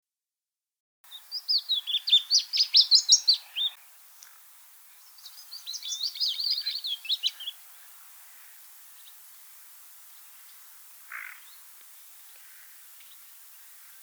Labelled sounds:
Willow Warbler (Phylloscopus trochilus)
- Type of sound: song
- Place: Abtorfung W Neuried b. Tankenrain, Weilheim-Schongau, Oberbayern, Bayern, Germany
- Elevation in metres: 550
- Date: 2019-07-18 20:22